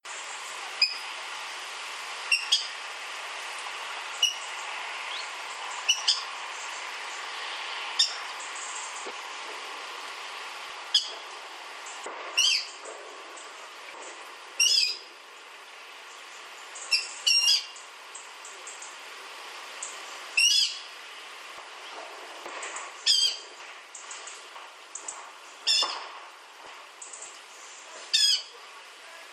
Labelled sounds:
Water Rail (Rallus aquaticus)
- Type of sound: call
- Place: Plouha, Côtes-d'Armor, Bretagne, France
- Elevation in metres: 10
- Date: 2021-12-10 09:30